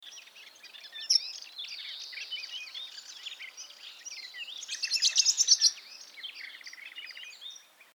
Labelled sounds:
Corn Bunting (Emberiza calandra)
- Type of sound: call
- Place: Monfragüe (near Serradilla), Cáceres, Extremadura, Spain
- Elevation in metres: 240
- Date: 2017-05-03 09:00